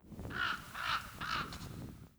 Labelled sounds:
Northern Raven (Corvus corax)
- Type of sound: flight call
- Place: Isla de Lanzarote (near Tegoyo), Las Palmas, Canarias, Spain
- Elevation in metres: 320
- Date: 2023-02-08 13:00